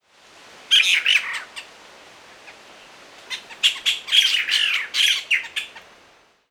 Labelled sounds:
Mauritius Bulbul (Hypsipetes olivaceus)
- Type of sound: call
- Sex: female, male
- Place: Savanne Hiking Trail, Black River Gorges National Park, Black River Gorges National Park, Savanne District, Mauritius
- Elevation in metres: 700
- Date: 2017-10-05 14:00